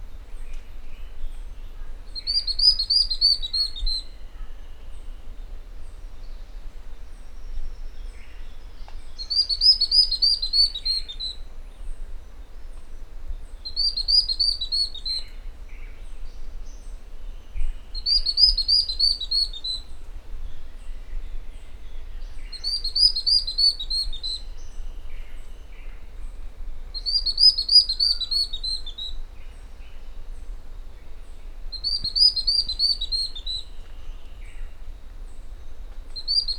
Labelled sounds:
White-bibbed Antbird (Myrmoderus loricatus)
- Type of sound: song